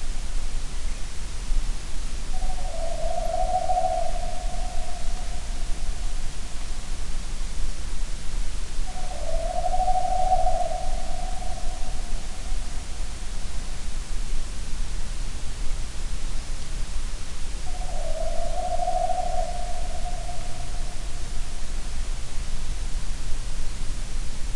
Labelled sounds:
Tawny Owl (Strix aluco)